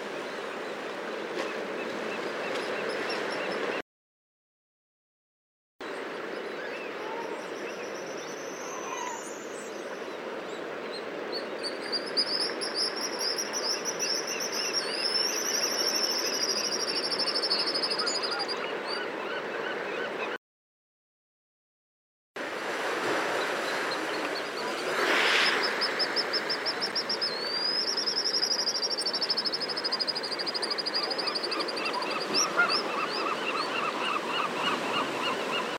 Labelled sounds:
Pigeon Guillemot (Cepphus columba)